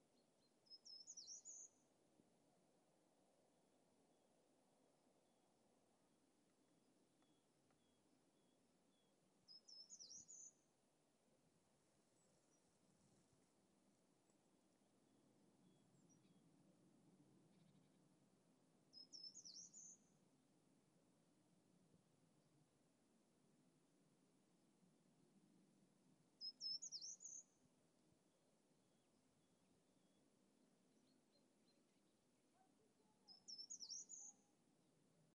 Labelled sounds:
Short-toed Treecreeper (Certhia brachydactyla)
- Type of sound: song